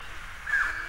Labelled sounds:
Chestnut-colored Woodpecker (Celeus castaneus)
- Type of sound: call
- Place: Bonampak, Chiapas, Mexico
- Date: 2003-04-09 10:00
- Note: ID certainty 90%. (Archiv. tape 163 side A track 23 seq. C)